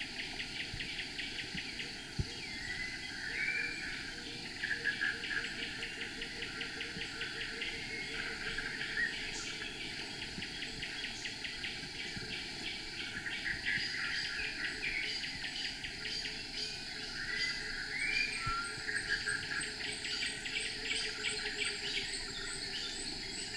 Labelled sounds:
Tanzanian Illadopsis (Illadopsis distans)
- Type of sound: song